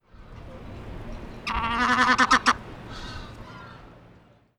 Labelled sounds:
Pink-footed Goose (Anser brachyrhynchus)
- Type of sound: call
- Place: Ráðhúsið (near Reykjavík), Capital Region, Iceland
- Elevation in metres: 0
- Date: 2020-01-14 12:12
- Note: The same bird as XC521198. Reykjawik city center, Tjornin Lake, one bird walking with other water birds, ZOOM H1n